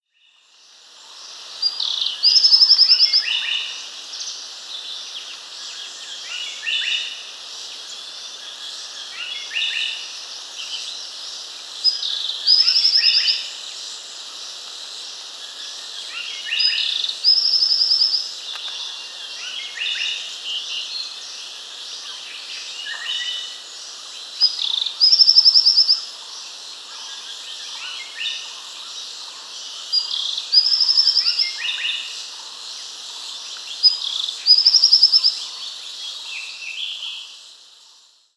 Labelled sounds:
Little Pied Flycatcher (Ficedula westermanni)
- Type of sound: song
- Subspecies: australorientis
- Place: KM34.5 Ridge Fork, Doi Inthanon National Park, Thailand
- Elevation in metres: 1600
- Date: 2021-03-25 13:27